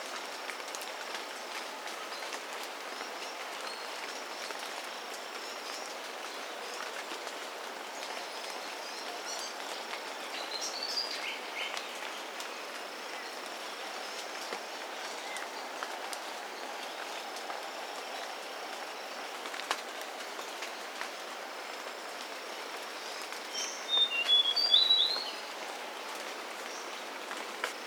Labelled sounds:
Lesser Shortwing (Brachypteryx leucophris)
- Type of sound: song